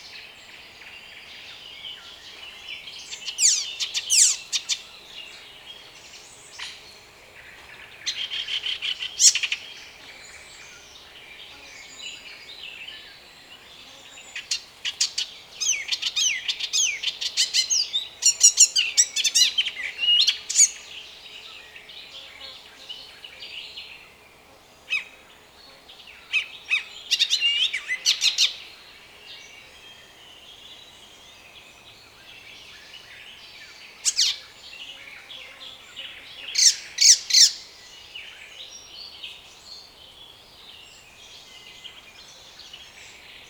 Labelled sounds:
Icterine Warbler (Hippolais icterina)